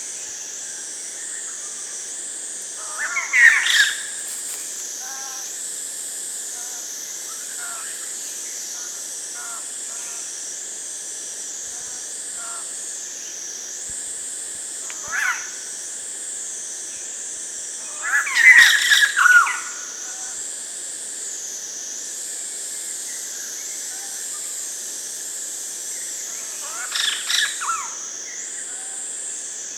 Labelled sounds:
White-crested Laughingthrush (Garrulax leucolophus)